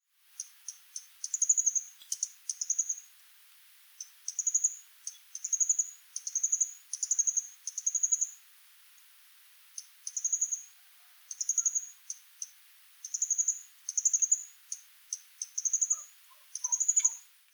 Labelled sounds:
Fire-breasted Flowerpecker (Dicaeum ignipectus)
- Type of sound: song
- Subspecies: ignipectus
- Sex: male
- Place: Phou Sam Soum (NE slope), Xiangkhouang Province, Laos
- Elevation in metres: 1900
- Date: 2021-01-20 08:00